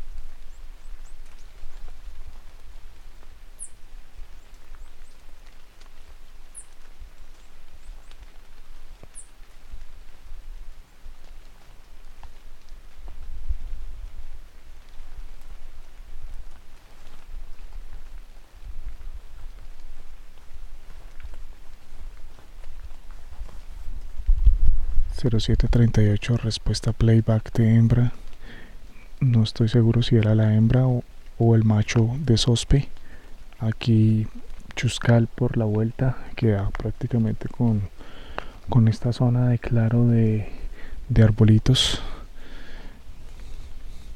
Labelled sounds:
Grey-browed Brushfinch (Arremon assimilis)